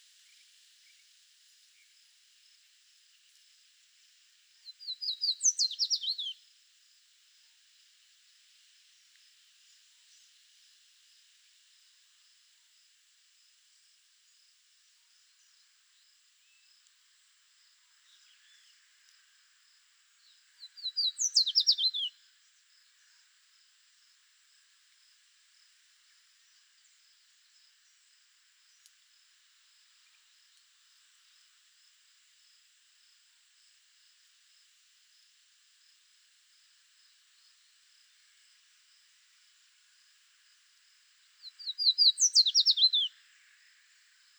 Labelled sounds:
Mangrove Warbler (Setophaga petechia)
- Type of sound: song